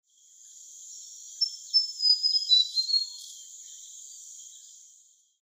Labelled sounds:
Samoan Fantail (Rhipidura nebulosa)
- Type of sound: song
- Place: Upolu, Lake Lanoto'o, Western Samoa
- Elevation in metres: 650
- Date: 2012-07-06 10:09
- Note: Bird singing in undergrowth of secondary forest about 1m above ground. -used:no